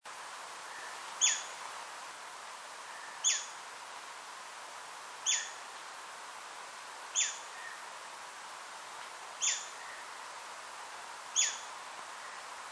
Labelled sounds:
Russet-winged Spadebill (Platyrinchus leucoryphus)
- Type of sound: call
- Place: Curucutu Nucleus, State Park of the Serra do Mar -City: Itanhaém, São Paulo State, Brazil
- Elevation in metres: 160
- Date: 2010-05-17 13:48